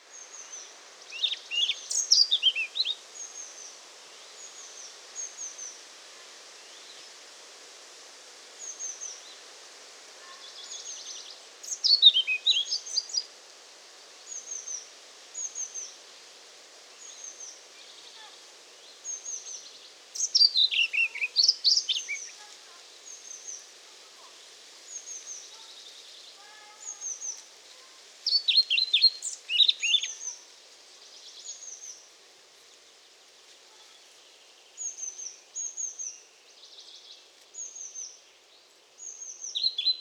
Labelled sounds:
European Pied Flycatcher (Ficedula hypoleuca)